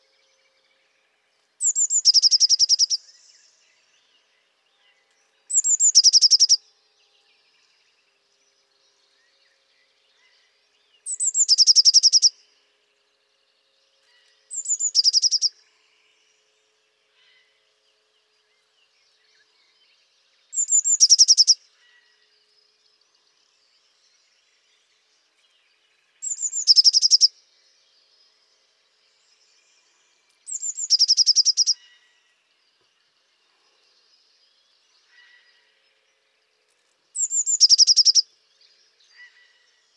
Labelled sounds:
Eurasian Blue Tit (Cyanistes caeruleus)
- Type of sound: song
- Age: adult
- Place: Ervedal, Avis, Portalegre, Portugal
- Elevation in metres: 200
- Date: 2023-04-28 08:00